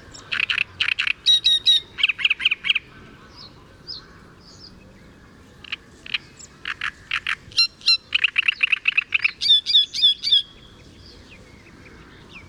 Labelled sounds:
Great Reed Warbler (Acrocephalus arundinaceus)
- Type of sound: song